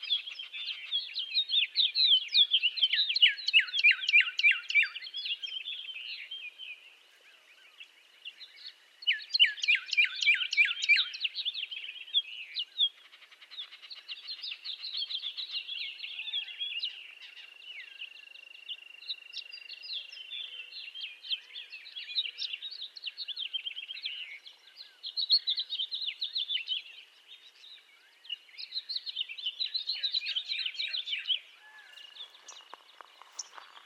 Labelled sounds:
Pyrrhuloxia (Cardinalis sinuatus)
- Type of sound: song